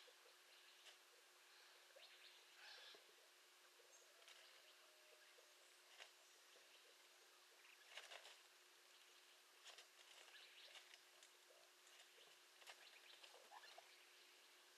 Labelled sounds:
Curve-billed Thrasher (Toxostoma curvirostre)
- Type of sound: dawn calling